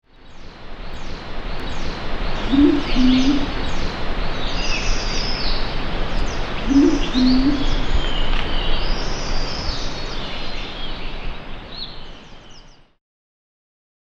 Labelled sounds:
Dark-backed Imperial Pigeon (Ducula lacernulata)
- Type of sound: song
- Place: Gunung Halimun National Park, Java, Indonesia
- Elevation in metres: 850